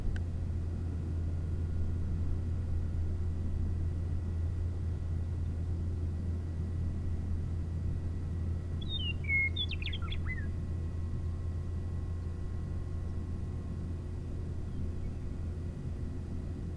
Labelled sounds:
Western Meadowlark (Sturnella neglecta)
- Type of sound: call, flight song, song
- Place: Kevin Rim, Toole County, Montana, United States
- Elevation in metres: 1200
- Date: 2015-04-20 07:52